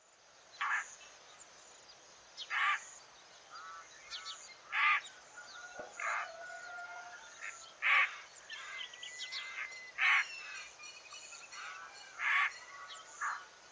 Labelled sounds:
Abyssinian Roller (Coracias abyssinicus)
- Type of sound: call
- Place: Technopôle, Dakar, Senegal
- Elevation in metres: 0
- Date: 2016-08-15 08:30
- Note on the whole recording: Single bird calling while perched in a tree